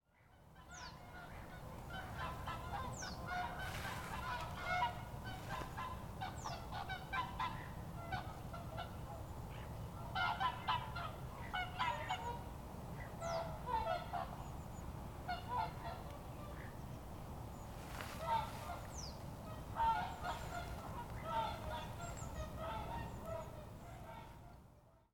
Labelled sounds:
Whooper Swan (Cygnus cygnus)
- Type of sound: flight call
- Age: adult
- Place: Lough Beg, United Kingdom
- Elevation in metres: 10
- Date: 2021-12-21 12:30
- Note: Flight calls of about 12 birds in all, in straggling groups flying past Long Point, just north of Church Island area